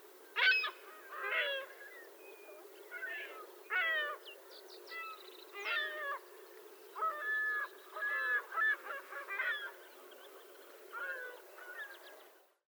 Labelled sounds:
California Gull (Larus californicus)
- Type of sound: call